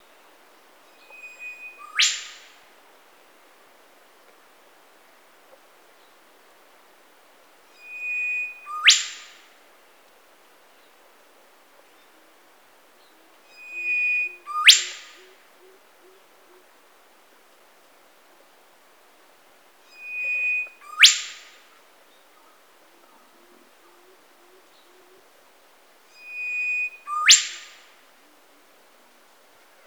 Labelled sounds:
Painted Quail-thrush (Cinclosoma ajax)
- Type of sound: song
- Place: Waam, Wasur NP, Indonesia
- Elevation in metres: 11
- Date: 2019-08-27 09:20